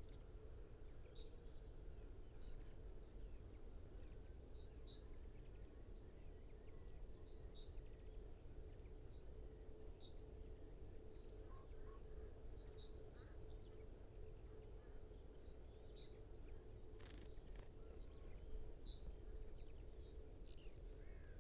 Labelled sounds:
Dunnock (Prunella modularis)
- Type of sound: call